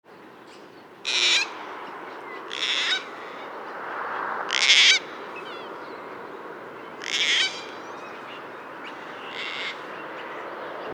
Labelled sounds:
Gang-gang Cockatoo (Callocephalon fimbriatum)
- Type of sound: call
- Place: Aireys Inlet lighthouse, Anglesea, Victoria, Australia
- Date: 2011-12-31 07:33